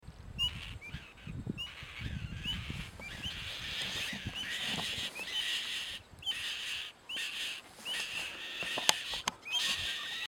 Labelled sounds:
Black-shouldered Kite (Elanus axillaris)
- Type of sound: call
- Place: Werribee Treatment Plant, Victoria, Australia
- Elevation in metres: 0
- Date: 2012-03-26 08:00
- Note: A pair calling while mating